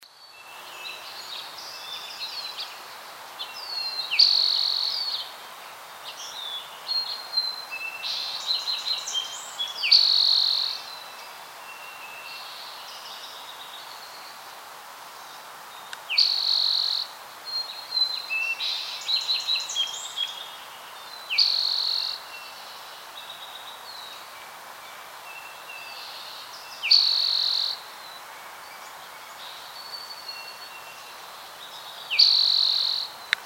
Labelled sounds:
Spotted Towhee (Pipilo maculatus)
- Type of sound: song
- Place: Oaks Bottom NWR, Portland, Multnomah County, Oregon, United States
- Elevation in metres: 0
- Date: 2018-04-25 12:20